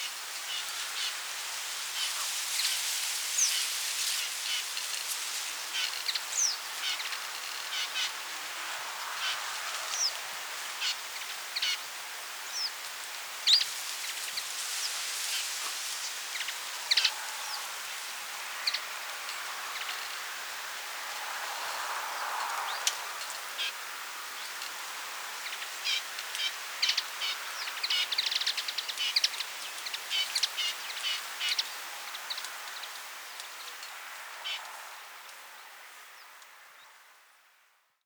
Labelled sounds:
Common Linnet (Linaria cannabina)
- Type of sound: call